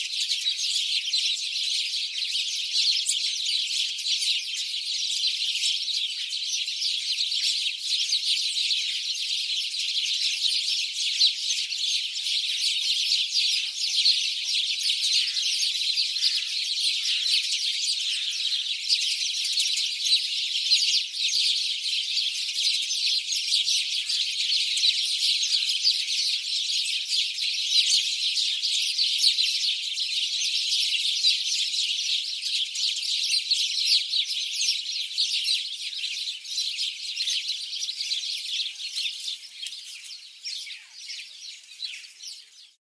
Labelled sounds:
House Sparrow (Passer domesticus)
- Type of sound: song